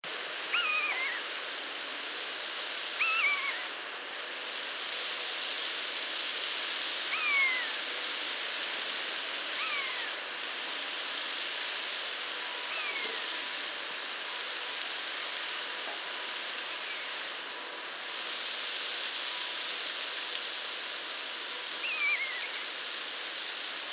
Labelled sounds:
Common Buzzard (Buteo buteo)
- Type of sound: call
- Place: Gmina Urszulin, Włodawa County, Lublin Voivodeship, Poland
- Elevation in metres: 160
- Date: 2013-01-12 12:49